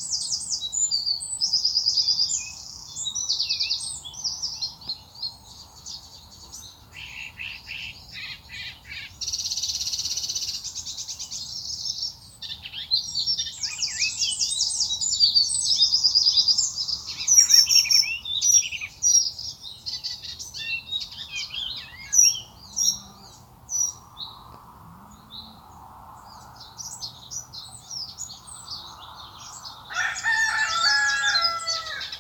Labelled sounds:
Icterine Warbler (Hippolais icterina)
- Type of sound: song